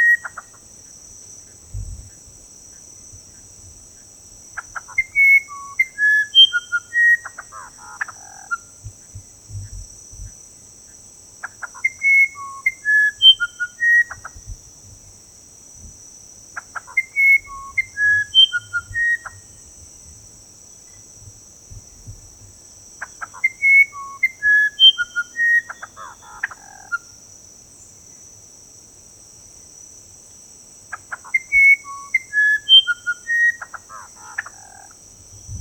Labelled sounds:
Musician Wren (Cyphorhinus arada)
- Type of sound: song